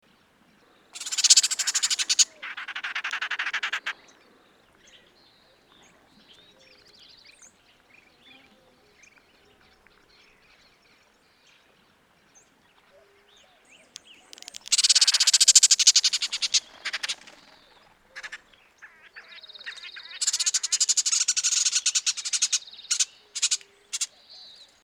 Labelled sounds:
Boucard's Wren (Campylorhynchus jocosus)
- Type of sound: call, song
- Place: Oaxaca, Teotitlan del Valle, Mexico
- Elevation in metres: 1700
- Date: 2013-04-02 07:00
- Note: song in response to playback from the same pair of birds in XC190635. There is also some bill snapping at 0:13.5, and another call type at 0:18